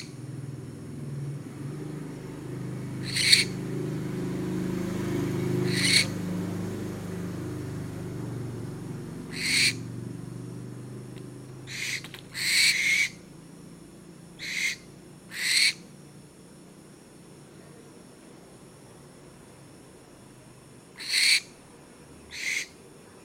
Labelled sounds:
American Barn Owl (Tyto furcata)